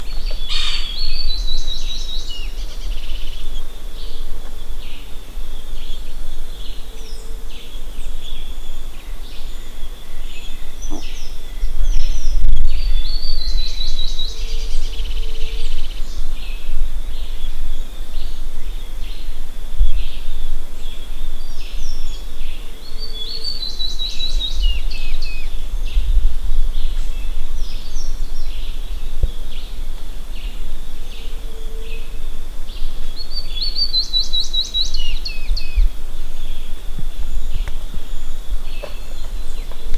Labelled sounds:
Morelet's Seedeater (Sporophila morelleti)
- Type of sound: call, song
- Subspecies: moreletti
- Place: Francisco Javier Jasso, Matías Romero Avendaño Municipality, Oaxaca, Mexico
- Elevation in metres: 130
- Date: 2021-01-10 07:00